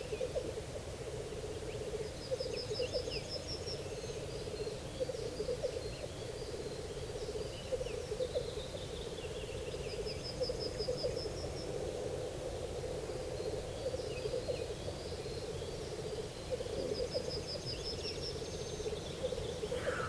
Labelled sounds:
Black Grouse (Lyrurus tetrix)
- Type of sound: song